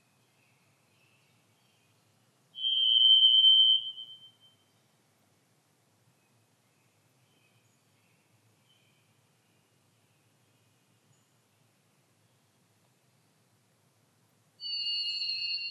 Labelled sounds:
Varied Thrush (Ixoreus naevius)
- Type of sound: song